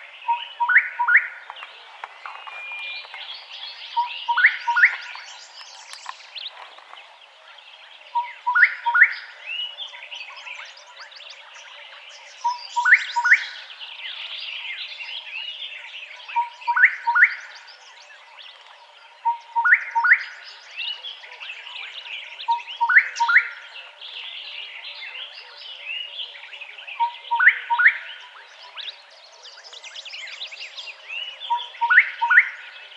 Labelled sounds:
Gorgeous Bushshrike (Telophorus viridis)
- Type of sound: song